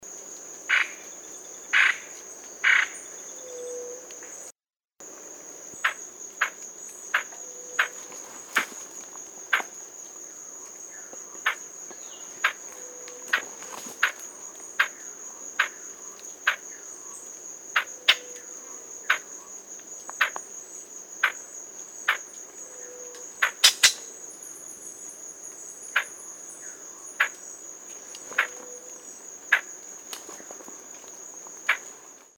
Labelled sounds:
Black-bellied Gnateater (Conopophaga melanogaster)
- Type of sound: call, song
- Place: Serra dos Carajás. Rio Itacaiúnas, Brazil
- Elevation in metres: 200
- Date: 2005-10-28 15:08
- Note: terra firme forest - one natural song bout and then various vocalizations after playback